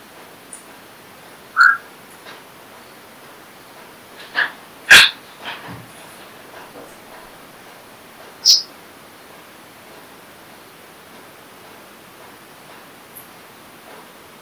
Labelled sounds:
Black-crowned Night Heron (Nycticorax nycticorax)
- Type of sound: flight call